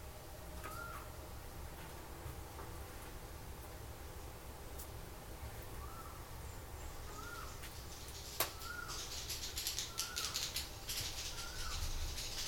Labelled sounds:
Ameline Swiftlet (Aerodramus amelis)
- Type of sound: masl approx echo location